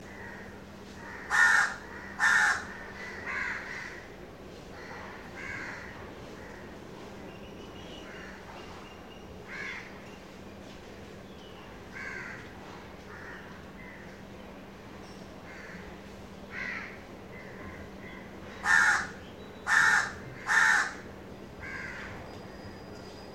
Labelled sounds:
House Crow (Corvus splendens)
- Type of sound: call
- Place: Yala, Sri Lanka
- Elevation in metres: 10
- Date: 2013-12-02 06:00